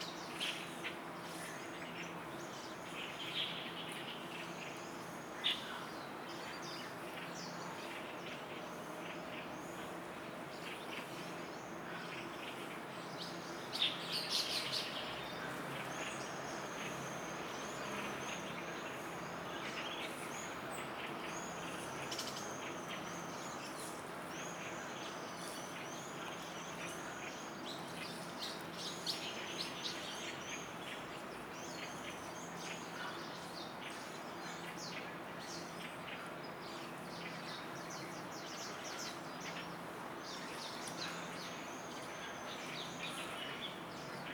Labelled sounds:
Brown-headed Thrush (Turdus chrysolaus)
- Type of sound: call